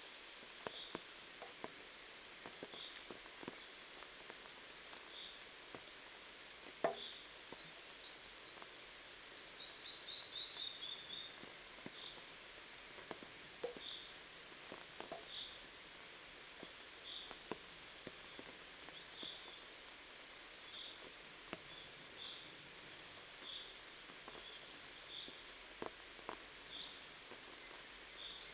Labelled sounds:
Red-breasted Flycatcher (Ficedula parva)
- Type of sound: song